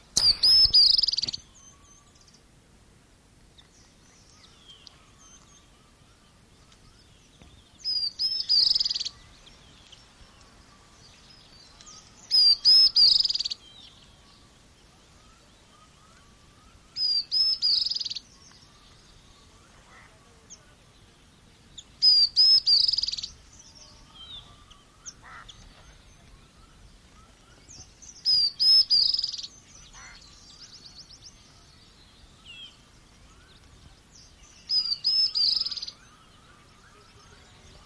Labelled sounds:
White-browed Fulvetta (Fulvetta vinipectus)